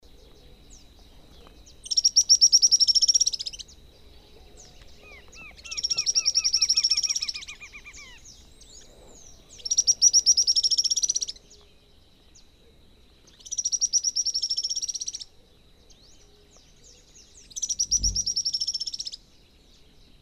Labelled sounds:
Stripe-crowned Spinetail (Cranioleuca pyrrhophia)
- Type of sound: song
- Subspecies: pyrrhophia
- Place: Salta: Vaqueros, 1400 m, Argentina
- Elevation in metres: 1400
- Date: 2015-10-28 06:23
- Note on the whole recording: Same bird as in 287697